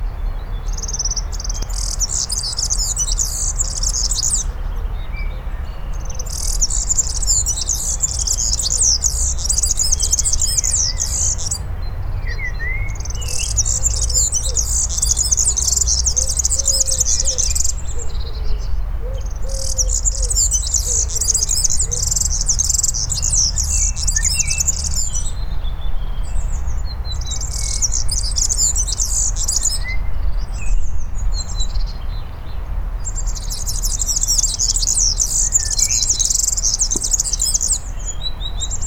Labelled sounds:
European Serin (Serinus serinus)
- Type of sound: call, song
- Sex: male
- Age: adult
- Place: Kalmar, Kalmar län, Sweden
- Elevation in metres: 0
- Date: 2021-05-09 06:30